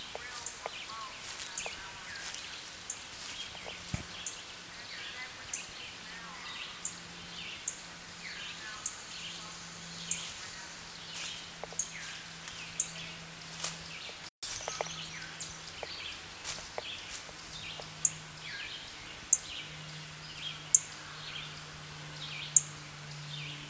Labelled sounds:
Chipping Sparrow (Spizella passerina)
- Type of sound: call
- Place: Kidder Township (near ALBRIGHTSVLLE), Carbon County, Pennsylvania, United States
- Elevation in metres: 480
- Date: 2020-06-21 14:00
- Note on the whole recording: Hardwood Forest